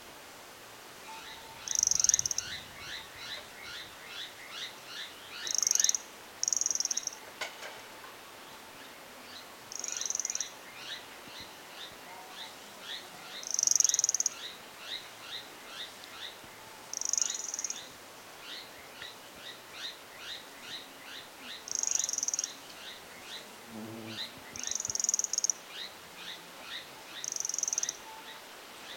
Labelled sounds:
Blue-fronted Redstart (Phoenicurus frontalis)
- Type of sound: call
- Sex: female
- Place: Bompu Camp Eagles Nest at 1950 m, India
- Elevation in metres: 1900
- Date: 2017-03-06 15:00
- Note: One female in open area at the camp